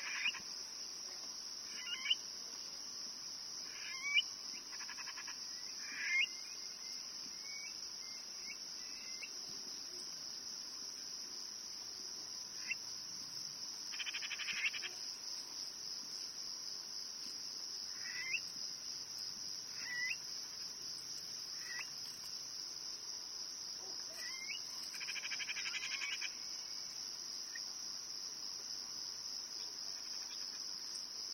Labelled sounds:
Eurasian Stone-curlew (Burhinus oedicnemus)
- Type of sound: call